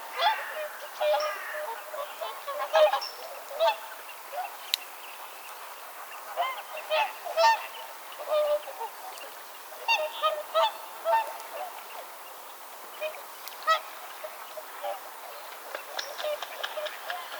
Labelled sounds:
Whooper Swan (Cygnus cygnus)